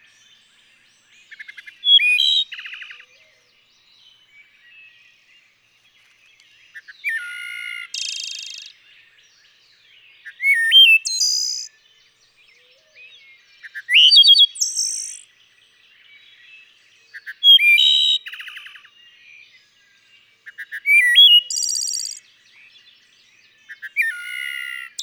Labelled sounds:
Wood Thrush (Hylocichla mustelina)
- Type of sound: dawn song